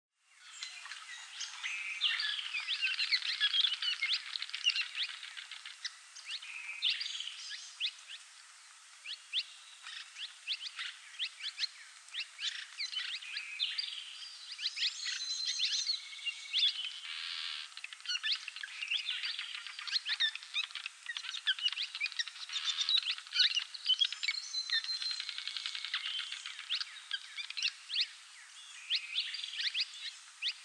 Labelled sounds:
Cave Swallow (Petrochelidon fulva)
- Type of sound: flight call, song
- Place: Kickapoo Cavern State Park, Texas, United States
- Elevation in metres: 550
- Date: 2012-04-08 07:58
- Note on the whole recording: a few birds high in flight, they nest nearby